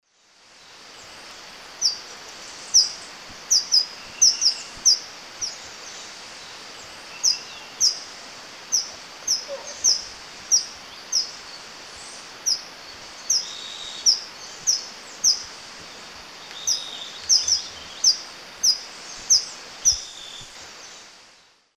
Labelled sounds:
Golden-eyed Flowerpiercer (Diglossa glauca)
- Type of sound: calls (alarm calls?)
- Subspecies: tyrianthina
- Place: Napo: lower Cordillera de los Huacamayos, Ecuador
- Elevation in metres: 1350